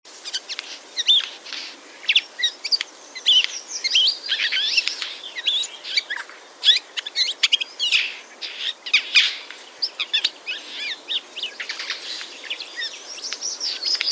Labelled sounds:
Eurasian Jay (Garrulus glandarius)
- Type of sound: song
- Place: Oud-Naarden, Netherlands
- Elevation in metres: 0
- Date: 2010-04-03 10:00